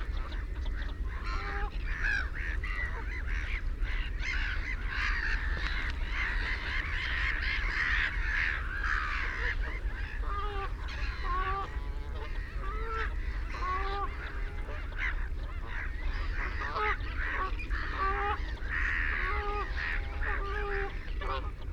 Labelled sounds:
Black-headed Gull (Chroicocephalus ridibundus)
- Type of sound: call